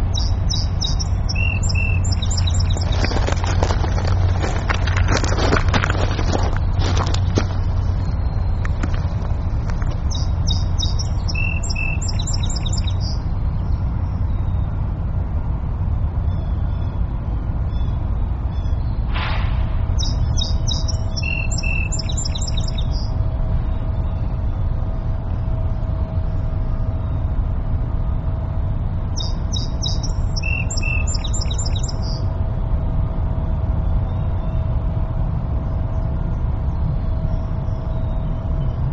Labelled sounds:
Song Sparrow (Melospiza melodia)
- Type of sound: song